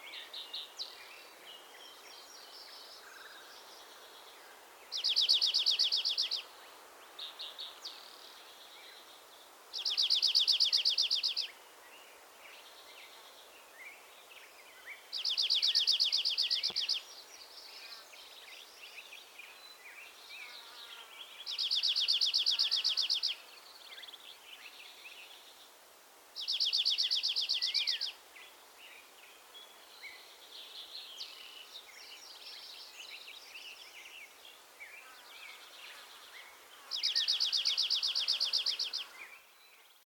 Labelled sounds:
Dark-eyed Junco (Junco hyemalis)
- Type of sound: song